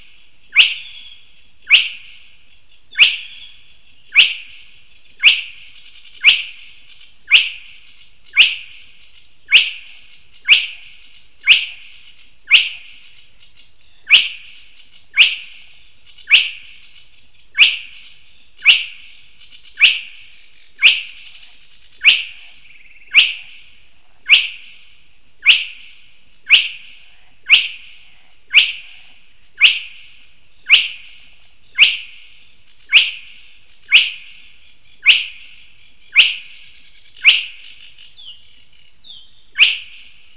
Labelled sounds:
Spotted Crake (Porzana porzana)
- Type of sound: song